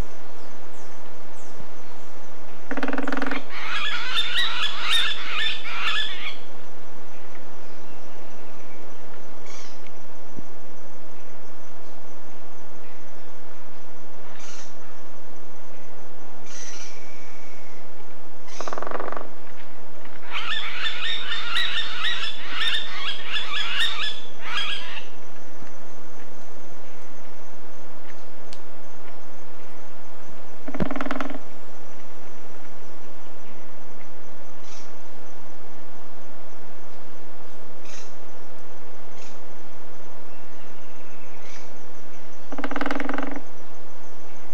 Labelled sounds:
Yellow-fronted Woodpecker (Melanerpes flavifrons)
- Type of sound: Song